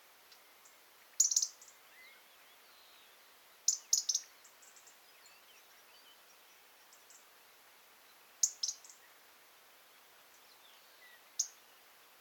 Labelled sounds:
European Robin (Erithacus rubecula)
- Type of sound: call